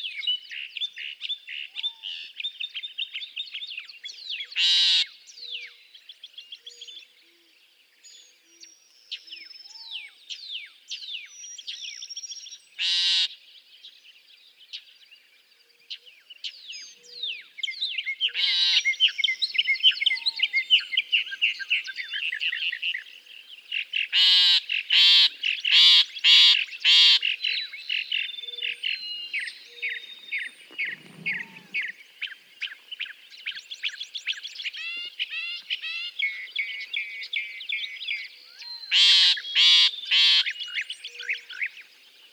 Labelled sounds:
Loggerhead Shrike (Lanius ludovicianus)
- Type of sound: call